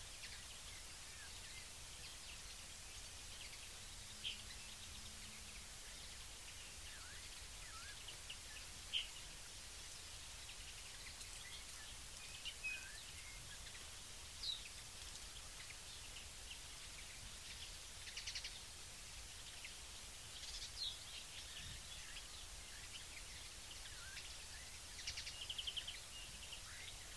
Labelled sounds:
Common Linnet (Linaria cannabina)